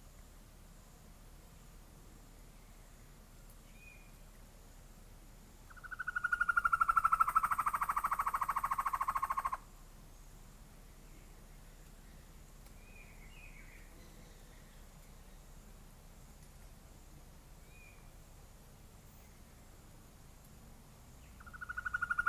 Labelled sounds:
Masked Antpitta (Hylopezus auricularis)
- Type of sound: song